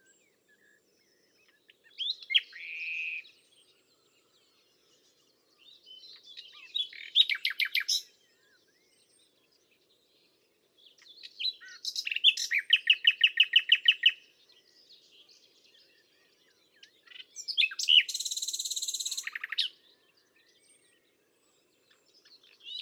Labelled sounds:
Common Nightingale (Luscinia megarhynchos)
- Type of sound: song